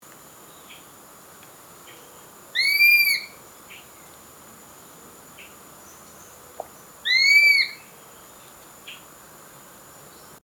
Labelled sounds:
Dusky-capped Flycatcher (Myiarchus tuberculifer)
- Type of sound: call
- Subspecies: nigriceps
- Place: Colibri Trail, Rio Ayampe Reserve, Manabí Province, Ecuador
- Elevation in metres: 30
- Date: 2022-02-24 09:00